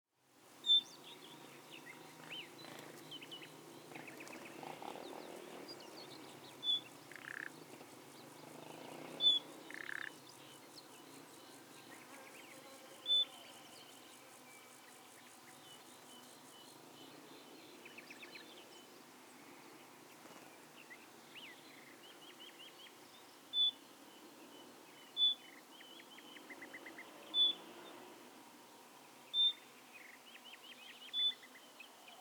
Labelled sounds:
Common Nightingale (Luscinia megarhynchos)
- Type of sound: call
- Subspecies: africana
- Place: Darkesh, Maneh Va Samalqan, North Khorasan Province, Iran
- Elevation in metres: 1200
- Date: 2022-04-29 16:35